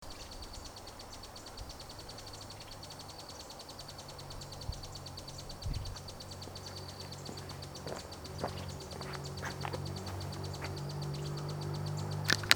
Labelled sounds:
Azure-crowned Hummingbird (Saucerottia cyanocephala)
- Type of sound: alarm call
- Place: El Tizatillo, near Tegucigalpa, Honduras
- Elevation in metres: 1300
- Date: 2016-12-17 16:00